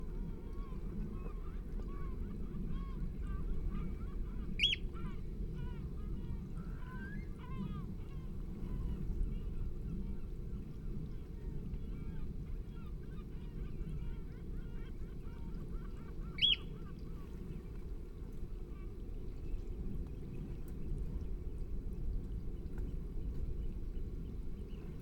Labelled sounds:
Eurasian Oystercatcher (Haematopus ostralegus)
- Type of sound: call
- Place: Suffolk Coastal (near Orford), Suffolk, England, United Kingdom
- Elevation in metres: 0
- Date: 2004-08-25 05:30
- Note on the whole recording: Oystercatcher call ... RSPB Havergate Island ... Cuckolds lagoon ... not filtered ... parabolic ... background noise